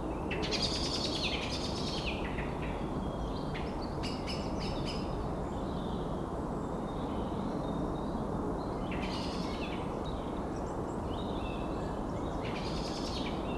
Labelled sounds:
Common Blackbird (Turdus merula)
- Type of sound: song